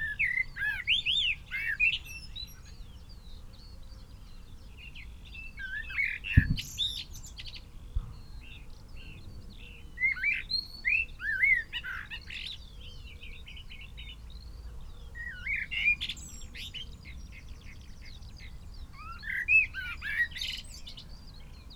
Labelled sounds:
Common Blackbird (Turdus merula)